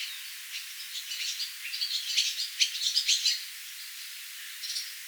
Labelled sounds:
Barn Swallow (Hirundo rustica)
- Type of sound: song
- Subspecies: tytleri
- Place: Baikal Ringing Station, Tankhoy, Irkutsk, Russian Federation
- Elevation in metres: 440
- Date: 2018-06-06 20:01